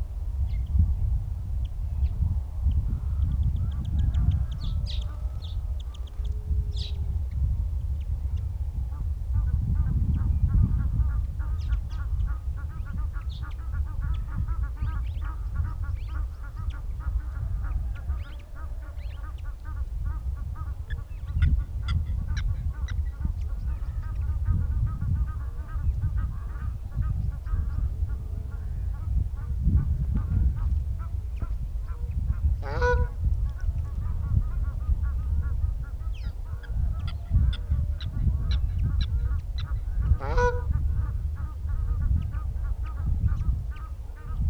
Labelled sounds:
South African Shelduck (Tadorna cana)
- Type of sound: call